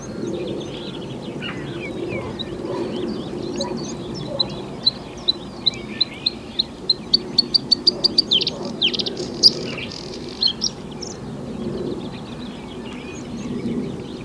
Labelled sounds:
Bluethroat (Luscinia svecica)
- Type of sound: song
- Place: Roz-sur-Couesnon, Ille-et-Vilaine, Bretagne, France
- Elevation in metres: 0
- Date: 2023-03-18 07:30